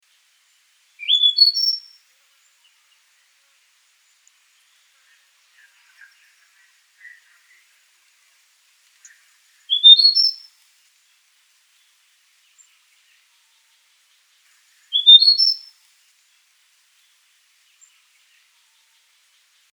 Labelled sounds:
Yellow-bellied Warbler (Abroscopus superciliaris)
- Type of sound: song
- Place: Kaeng Krachan National Park, Panoen Thung Campsite, Thailand
- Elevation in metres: 950
- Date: 2012-03-13